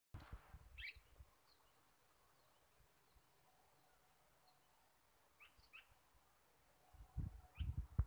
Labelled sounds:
Dark-capped Bulbul (Pycnonotus tricolor)
- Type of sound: call
- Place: ngaramtoni, arusha, Tanzania
- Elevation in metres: 1400
- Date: 2017-06-17 15:32